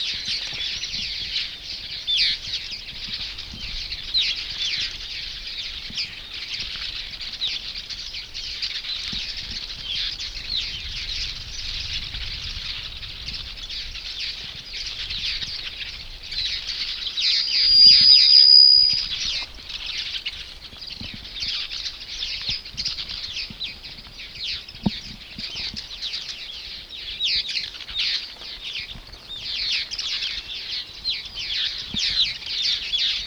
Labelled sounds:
South African Cliff Swallow (Petrochelidon spilodera)
- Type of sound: call